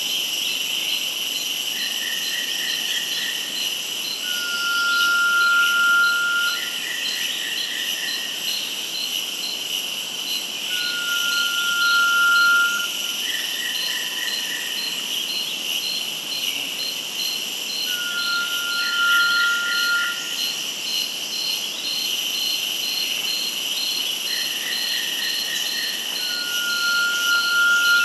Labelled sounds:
Blue-banded Pitta (Erythropitta arquata)
- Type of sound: song